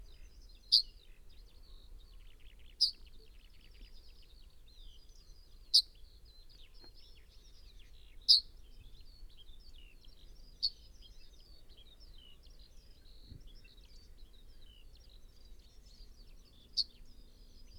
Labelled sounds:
Yellowhammer (Emberiza citrinella)
- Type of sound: call
- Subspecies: citrinella
- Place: Ryedale District, (near West Lutton), North Yorkshire, England, United Kingdom
- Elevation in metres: 150
- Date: 2019-03-19 06:15